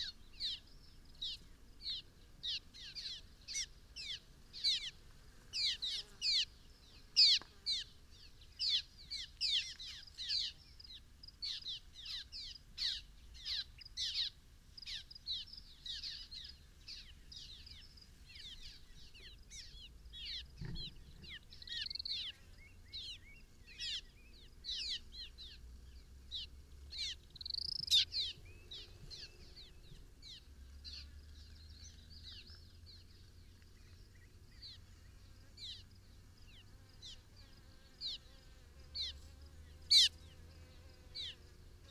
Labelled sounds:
American Cliff Swallow (Petrochelidon pyrrhonota)
- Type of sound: flight call